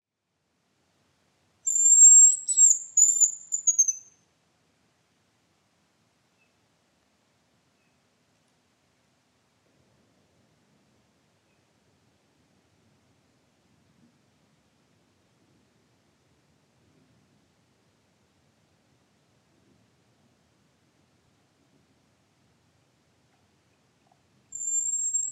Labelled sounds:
Hazel Grouse (Tetrastes bonasia)
- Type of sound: song
- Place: Degersjön, Umeå Municipality, Västerbottens län, Sweden
- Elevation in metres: 50
- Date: 2024-03-09 07:00
- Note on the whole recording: SNR 49dB (ISO/ITU)